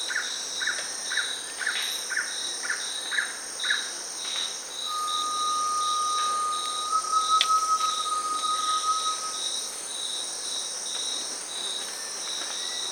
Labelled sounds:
Brazilian Tinamou (Crypturellus strigulosus)
- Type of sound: song